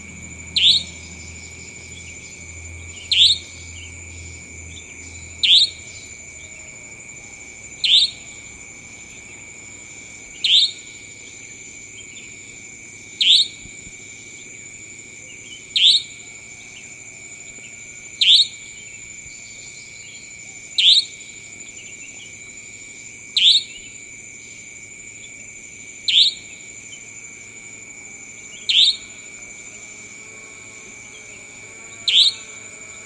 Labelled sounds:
Savanna Nightjar (Caprimulgus affinis)
- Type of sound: call
- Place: Kecamatan Selat, Kabupaten Kapuas, Kalimantan Tengah, Indonesia
- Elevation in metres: 0
- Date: 2015-04-12 04:30